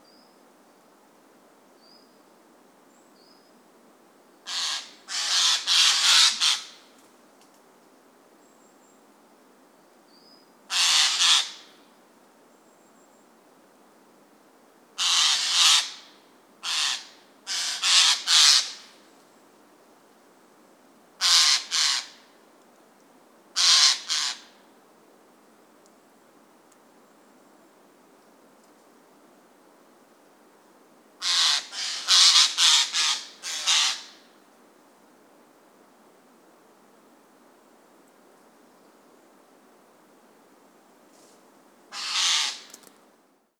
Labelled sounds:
Eurasian Jay (Garrulus glandarius)
- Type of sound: call